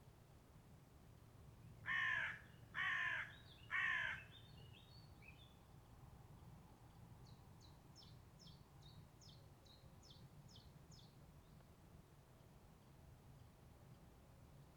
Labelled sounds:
Carrion Crow (Corvus corone)
- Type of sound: call
- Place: Bobingen / Schwettinger -in Bayern, Germany
- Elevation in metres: 516
- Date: 2022-07-17